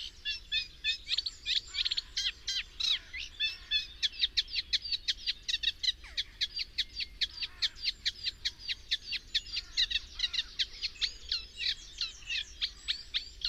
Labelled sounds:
Eurasian Reed Warbler (Acrocephalus scirpaceus)
- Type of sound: song